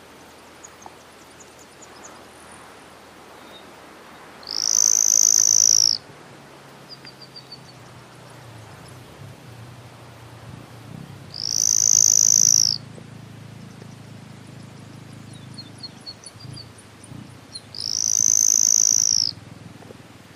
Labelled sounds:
Bay-capped Wren-Spinetail (Spartonoica maluroides)
- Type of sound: song